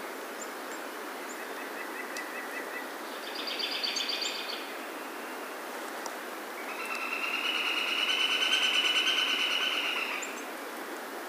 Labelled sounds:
Northern Flicker (Colaptes auratus)